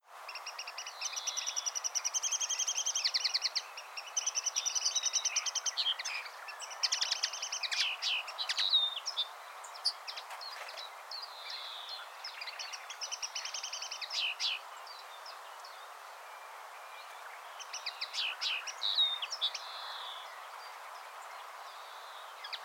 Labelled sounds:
Common Linnet (Linaria cannabina)
- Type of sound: song
- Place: Kreisfreie Stadt Frankfurt am Main (near Frankfurt), Darmstadt, Hessen, Germany
- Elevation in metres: 200
- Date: 2022-05-22 06:00